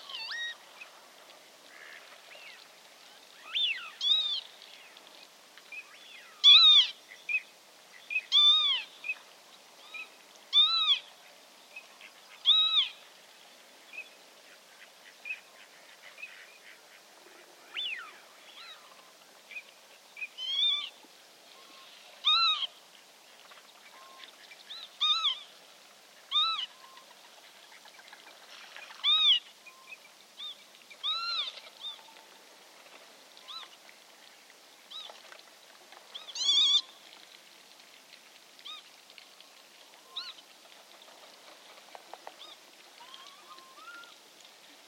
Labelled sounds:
Northern Lapwing (Vanellus vanellus)
- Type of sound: call